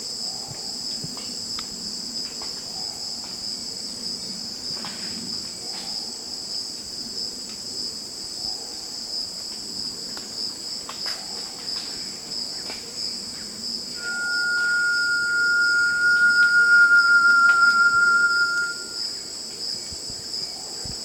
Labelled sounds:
Brazilian Tinamou (Crypturellus strigulosus)
- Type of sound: song